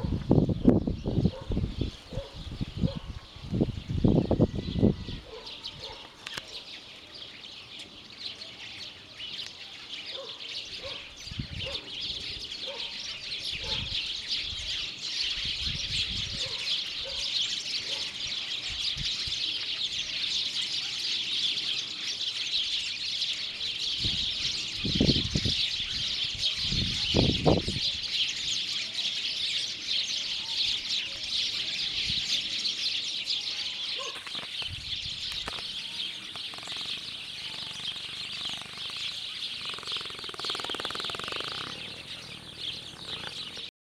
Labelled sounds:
House Sparrow (Passer domesticus)